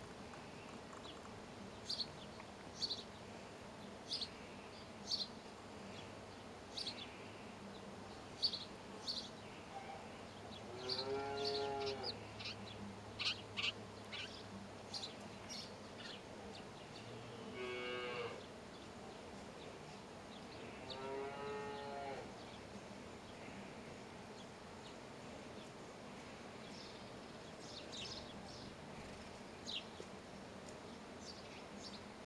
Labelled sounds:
House Sparrow (Passer domesticus)
- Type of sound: song